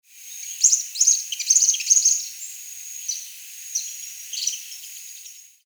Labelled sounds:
Sao Paulo Tyrannulet (Phylloscartes paulista)
- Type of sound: song
- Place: Ocampos, San Rafael, Itapua, Paraguay
- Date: 2001-10-19